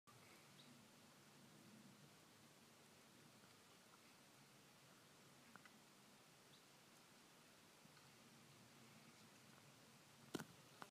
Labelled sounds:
American Dusky Flycatcher (Empidonax oberholseri)
- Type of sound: call
- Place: Rattlesnake Springs, Eddy County, New Mexico, United States
- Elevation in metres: 1100
- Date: 2015-11-24 12:30